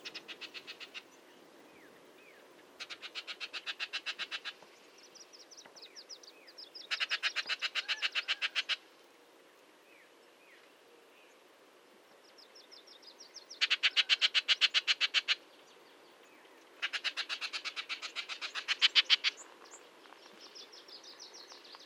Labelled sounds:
Bullock's Oriole (Icterus bullockii)